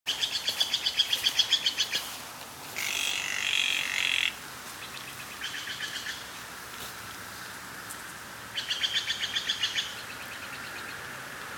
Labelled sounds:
Steller's Jay (Cyanocitta stelleri)
- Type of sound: call
- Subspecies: stelleri
- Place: Port Townsend, Jefferson County, Washington, United States
- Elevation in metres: 10
- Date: 2022-01-25 11:00
- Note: rattle call